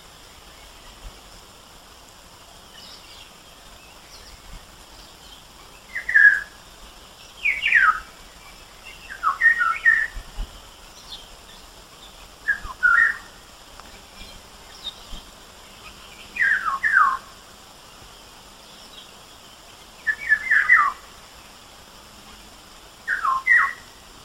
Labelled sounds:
Eurasian Golden Oriole (Oriolus oriolus)
- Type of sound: song